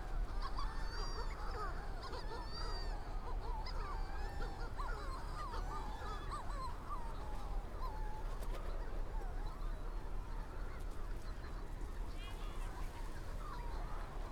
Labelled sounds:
Manx Shearwater (Puffinus puffinus)
- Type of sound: call